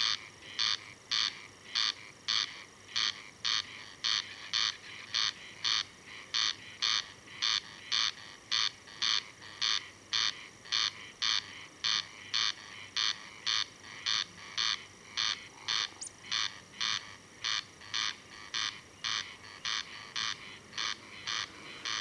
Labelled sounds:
Corn Crake (Crex crex)
- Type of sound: song